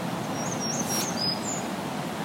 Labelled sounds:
Townsend's Warbler (Setophaga townsendi)
- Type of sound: song
- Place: Lost Lake, Whistler, Squamish-Lillooet, British Columbia, Canada
- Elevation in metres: 700
- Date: 2019-06-23 8:50